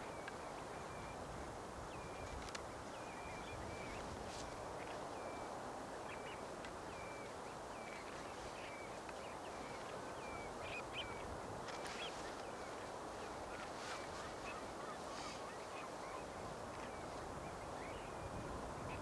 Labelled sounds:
Dunlin (Calidris alpina)